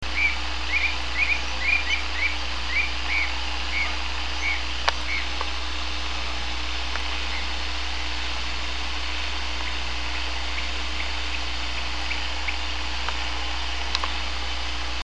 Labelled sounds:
Brown-crested Flycatcher (Myiarchus tyrannulus)
- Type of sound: call, song
- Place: Parque Nacional do Catimbau, Buíque, state of Pernambuco, Brazil
- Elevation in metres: 800
- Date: 2006-08-27 8:51